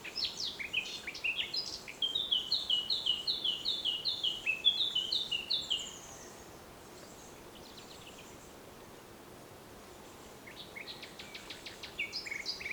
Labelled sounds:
Eurasian Blackcap (Sylvia atricapilla)
- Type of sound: song